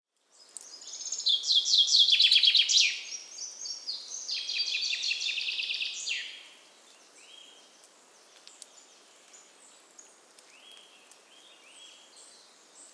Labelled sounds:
Common Chaffinch (Fringilla coelebs)
- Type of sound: song
- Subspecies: transcaspia
- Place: Makarud, Mazandaran Province, Iran
- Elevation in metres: 1400
- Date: 2022-04-20 10:25